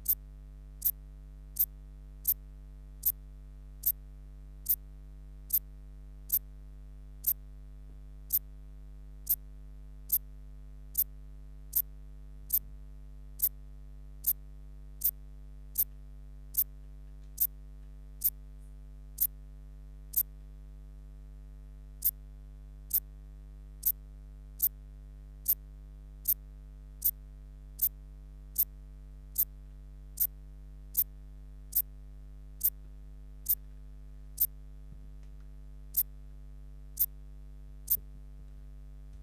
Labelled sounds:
Uvarov's Marbled Bush-cricket (Eupholidoptera uvarovi)
- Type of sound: calling song